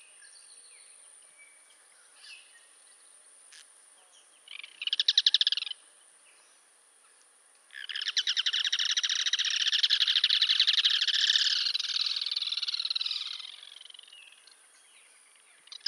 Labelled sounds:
Yellow-chinned Spinetail (Certhiaxis cinnamomeus)